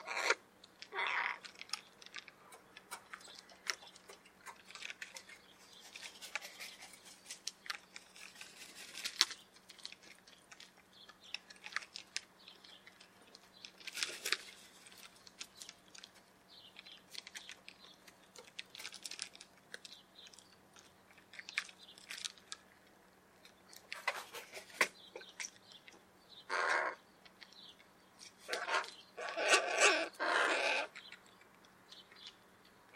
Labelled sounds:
Hooded Crow (Corvus cornix)